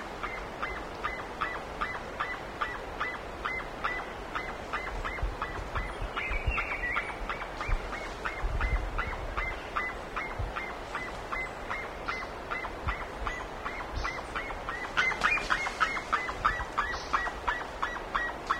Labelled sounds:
Cauca Guan (Penelope perspicax)
- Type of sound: call